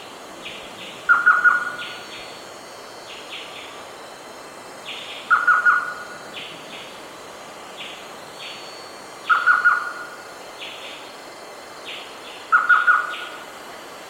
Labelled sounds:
Orange-breasted Trogon (Harpactes oreskios)
- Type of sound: song